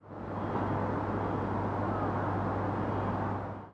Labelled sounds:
Eurasian Bittern (Botaurus stellaris)
- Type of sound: nocturnal flight call
- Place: Tartu, Tartu City, Tartu maakond, Estonia
- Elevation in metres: 70
- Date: 2020-07-25 23:30